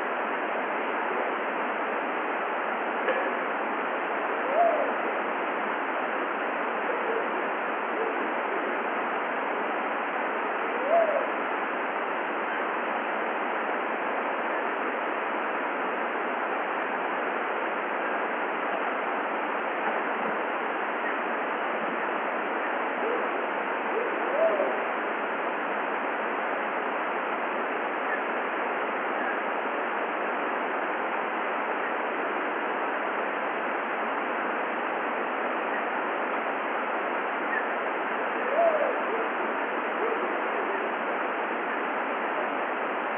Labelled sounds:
African Wood Owl (Strix woodfordii)
- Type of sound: call